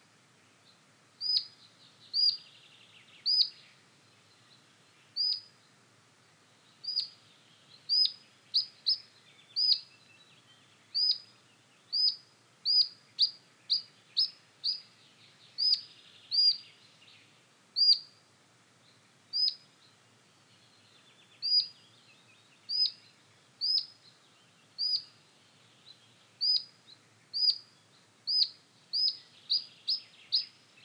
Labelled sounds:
Collared Flycatcher (Ficedula albicollis)
- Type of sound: song